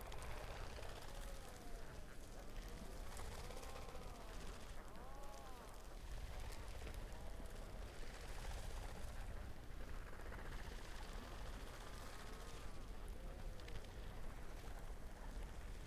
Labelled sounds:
Atlantic Puffin (Fratercula arctica)
- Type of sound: call